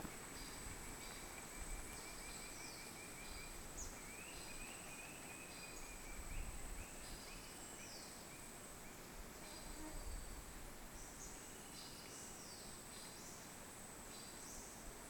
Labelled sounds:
Guianan Puffbird (Notharchus macrorhynchos)
- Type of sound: song
- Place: Km25, Piste de la Crique Dardanelles, Mana, French Guiana
- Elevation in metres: 71
- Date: 2012-12-15 11:48